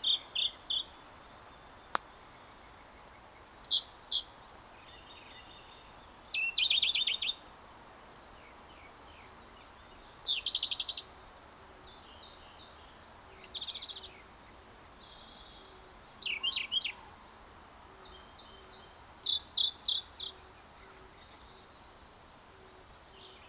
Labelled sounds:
Siberian Blue Robin (Larvivora cyane)
- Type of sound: song